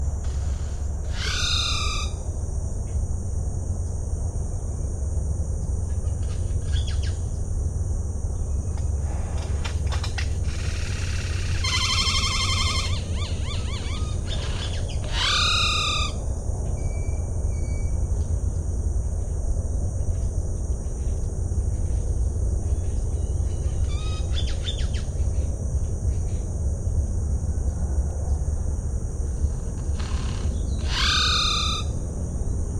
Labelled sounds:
Great-tailed Grackle (Quiscalus mexicanus)
- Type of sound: song
- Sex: male
- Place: Minatitlan, refineria de SAnta Alejandrina, Veracruz, Mexico
- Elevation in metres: 40
- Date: 2015-11-30 10:00